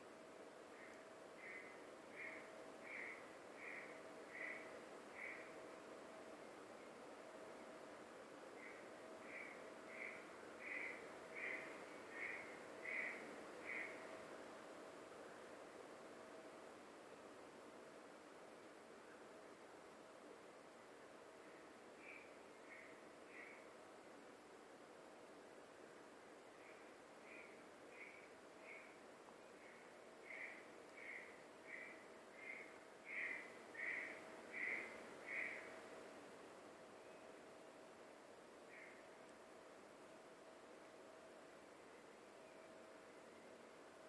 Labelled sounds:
Mallard (Anas platyrhynchos)
- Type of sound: call